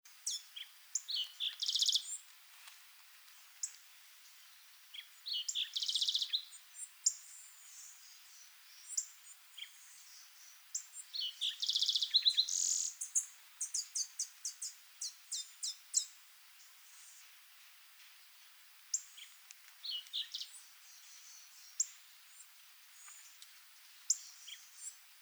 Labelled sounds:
Green-tailed Towhee (Pipilo chlorurus)
- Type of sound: call, song
- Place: San Bernardino National Wildlife Refuge, Cochise County, Arizona, United States
- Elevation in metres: 1100
- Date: 2010-10-07 08:51
- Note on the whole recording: wintering bird (or migrant); Individual No 3